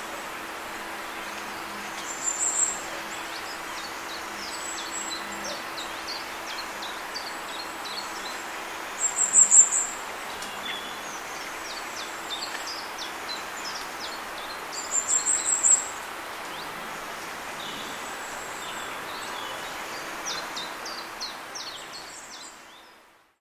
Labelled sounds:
Common Firecrest (Regulus ignicapilla)
- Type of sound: call